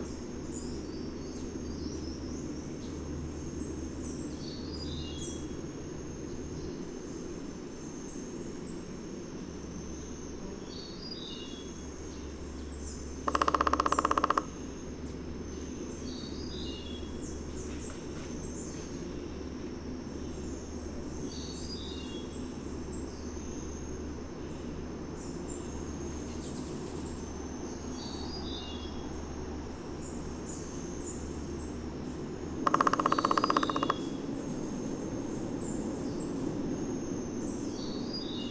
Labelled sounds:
Rufous-winged Woodpecker (Piculus simplex)
- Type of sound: drumming